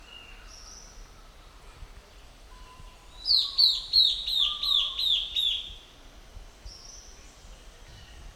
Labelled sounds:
Dusky-capped Woodcreeper (Lepidocolaptes fuscicapillus)
- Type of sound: song
- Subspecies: layardi
- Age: adult
- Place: Parque Zoobotânico - Carajás, Parauapebas-PA, Pará, Brazil
- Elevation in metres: 650
- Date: 2018-11-25 10:22